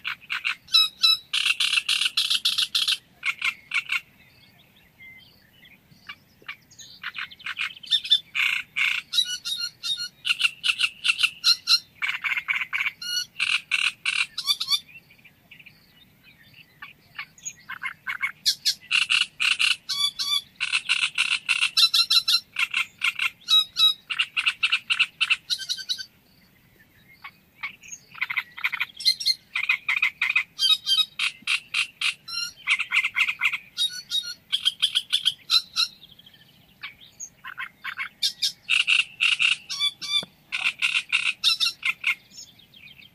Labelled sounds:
Great Reed Warbler (Acrocephalus arundinaceus)
- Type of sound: song